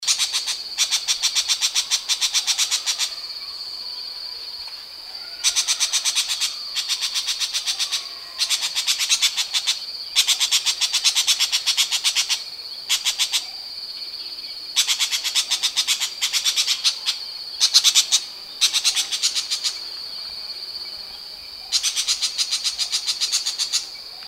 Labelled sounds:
Grey-backed Shrike (Lanius tephronotus)
- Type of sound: alarm call
- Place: Nameri Eco Camp Road, Potasali, Assam, India
- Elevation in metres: 90
- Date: 2012-11-25 11:00
- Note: A bird calling close to me in low brush next to the road